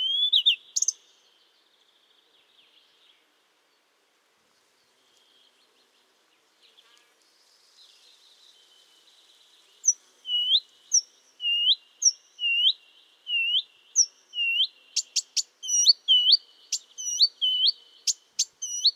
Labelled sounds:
Blyth's Reed Warbler (Acrocephalus dumetorum)
- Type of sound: song